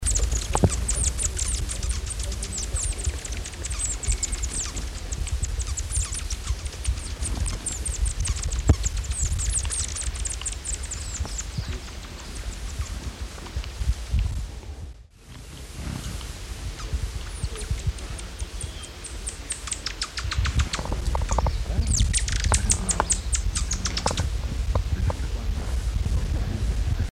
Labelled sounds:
Buff-winged Starfrontlet (Coeligena lutetiae)
- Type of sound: call
- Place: Pichincha: Yanacocha, Volcán Pichincha, Ecuador
- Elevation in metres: 3500
- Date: 2003-03-21 11:10